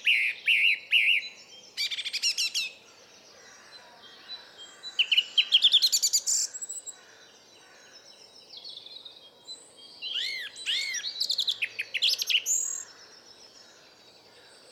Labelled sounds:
Song Thrush (Turdus philomelos)
- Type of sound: song